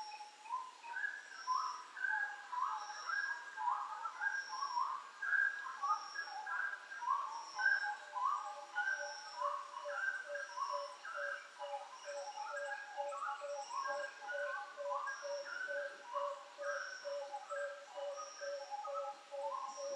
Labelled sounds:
Tawny-bellied Screech Owl (Megascops watsonii)
- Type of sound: song